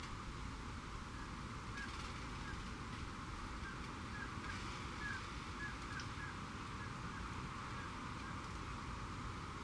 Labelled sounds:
Common Scoter (Melanitta nigra)
- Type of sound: nocturnal flight call
- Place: Breaston Bird Observatory, United Kingdom
- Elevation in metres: 40
- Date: 2021-03-19 00:52